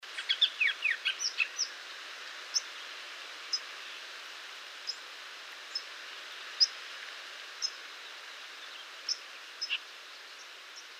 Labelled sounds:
Bullock's Oriole (Icterus bullockii)
- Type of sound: call, song
- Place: San Simon Cienega, Cochise County, Arizona, United States
- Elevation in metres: 1100
- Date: 2015-04-24 07:54